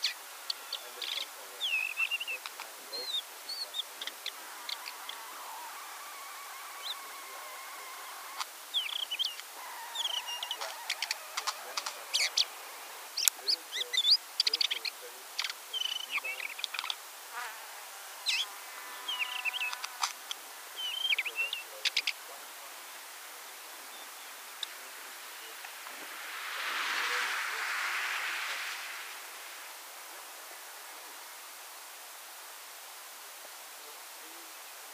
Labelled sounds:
Desert Wheatear (Oenanthe deserti)
- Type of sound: subsong